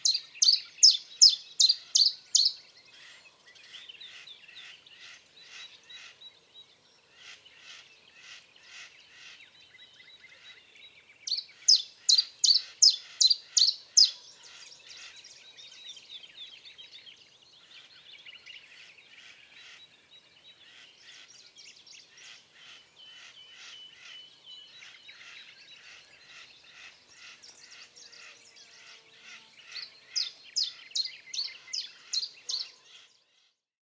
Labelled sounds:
Common Chiffchaff (Phylloscopus collybita)
- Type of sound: song